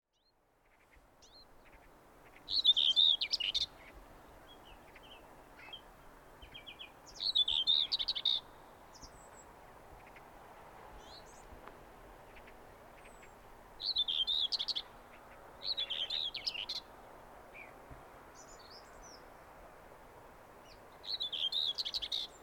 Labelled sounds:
Common Whitethroat (Curruca communis)
- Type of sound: song
- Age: adult
- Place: Derrycassan, Ireland
- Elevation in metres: 20
- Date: 2021-07-09 07:30
- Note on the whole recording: Natural song from territorial male perched on exposed tree in hedge above Downings; also Song Thrush nearby